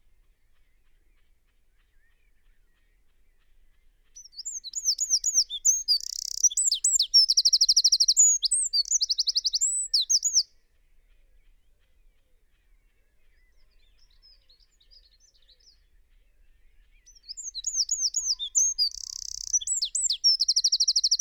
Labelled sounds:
Eurasian Wren (Troglodytes troglodytes)
- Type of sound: song